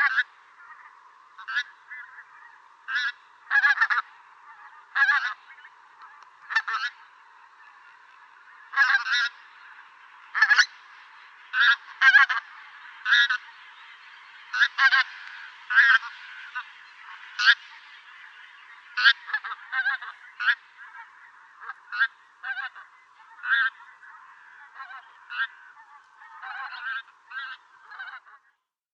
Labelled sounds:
Pink-footed Goose (Anser brachyrhynchus)
- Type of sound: call